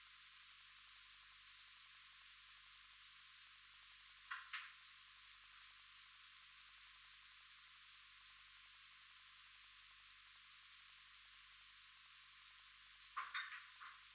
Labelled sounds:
Uromenus maroccanus
- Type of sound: calling song